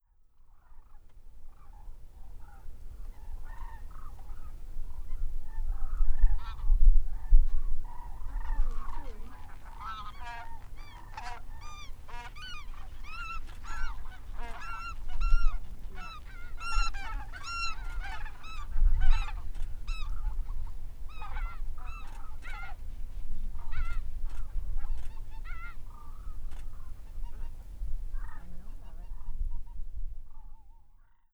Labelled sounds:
Hooded Crane (Grus monacha)
- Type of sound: call, flight call
- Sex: female, male
- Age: adult, juvenile
- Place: Sosan, Chungcheongnam-do, South Korea
- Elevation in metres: 0
- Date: 2023-02-14 10:00
- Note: Calls and flight calls from flock; at least 170 in immediate area, feeding on farmland on reclaimed land close to the lake edge. High pass filter at 1000Hz/6db; two cuts; from 0:11 there are yelping calls from a juvenile bird flying over with adults nearby